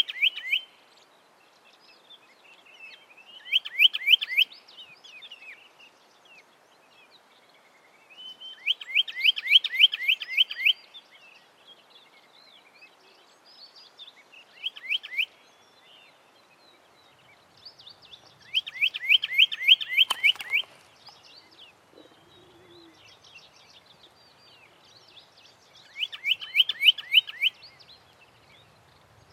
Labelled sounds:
Grey Tit (Melaniparus afer)
- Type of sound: song